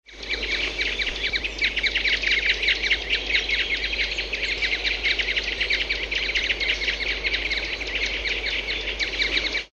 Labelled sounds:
Red Crossbill (Loxia curvirostra)
- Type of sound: alarm call, call
- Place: Nyköping Municipality, Södermanlands län, Sweden
- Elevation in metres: 90
- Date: 2020-01-19 09:20
- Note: Type C, N4, Excitement call